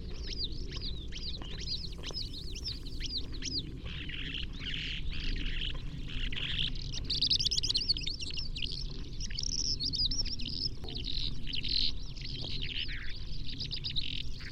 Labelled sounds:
Calandra Lark (Melanocorypha calandra)